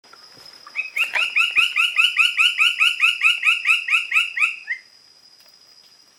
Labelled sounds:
Lineated Woodpecker (Dryocopus lineatus)
- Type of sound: song
- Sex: male
- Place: Santa Rita do Novo Destino, Goiás, Chácara Jayrson, Brazil
- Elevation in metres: 500
- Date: 2018-02-07 06:43